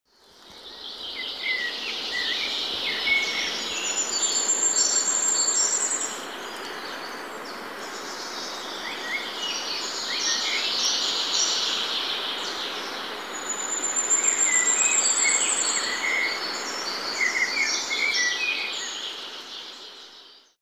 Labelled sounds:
Common Firecrest (Regulus ignicapilla)
- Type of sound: song
- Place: Parc-Ed-J-Klein, Luxembourg, Luxembourg
- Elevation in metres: 300
- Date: 2015-05-29 05:10
- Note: Bird singing from upper strata in an urban park